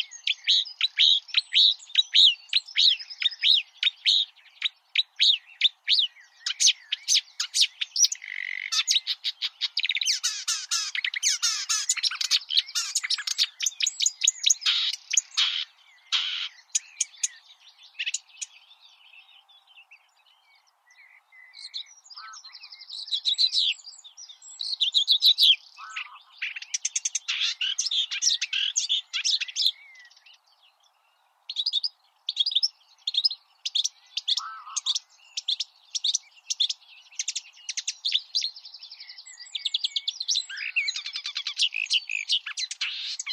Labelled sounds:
Marsh Warbler (Acrocephalus palustris)
- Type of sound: song